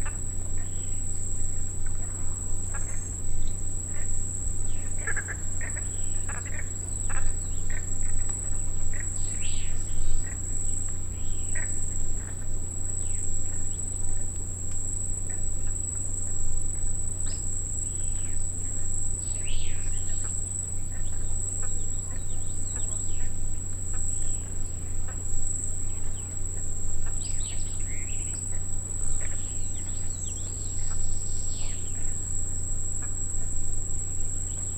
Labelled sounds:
Great Lizard Cuckoo (Coccyzus merlini)